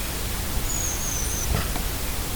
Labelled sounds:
Pin-tailed Manakin (Ilicura militaris)
- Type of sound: flight call, song
- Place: Parque Estadual da Serra Furada, Orleans, Santa Catarina, Brazil
- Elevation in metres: 420
- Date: 2015-06-05 08:00